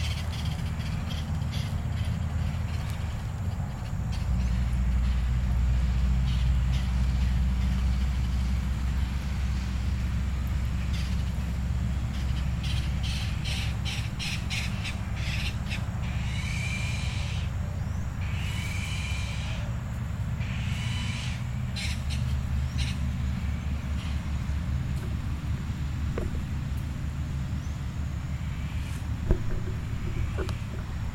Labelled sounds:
Yellow-headed Caracara (Milvago chimachima)
- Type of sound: alarm call